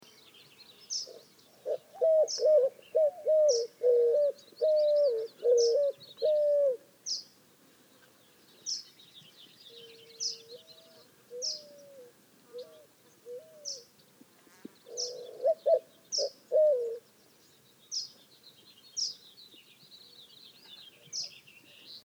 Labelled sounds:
White-winged Dove (Zenaida asiatica)
- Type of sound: song
- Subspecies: mearnsi
- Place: San Simon Cienega, Cochise County, Arizona, United States
- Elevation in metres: 1100
- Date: 2020-04-14 07:38